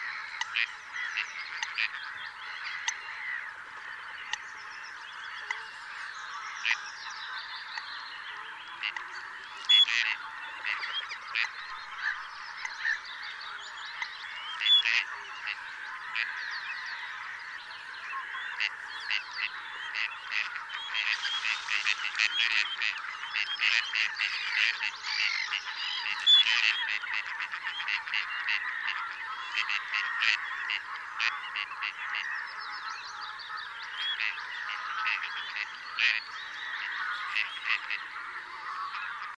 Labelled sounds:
Gadwall (Mareca strepera)
- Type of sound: song